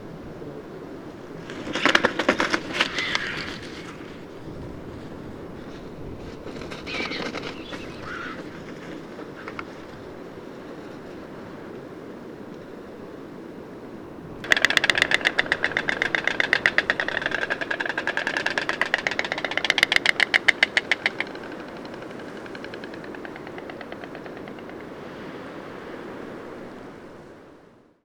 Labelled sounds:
White Stork (Ciconia ciconia)
- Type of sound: bill clapping, wingbeats
- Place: East Monroy, Extremadura, Spain
- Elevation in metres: 420
- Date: 2013-04-02 16:40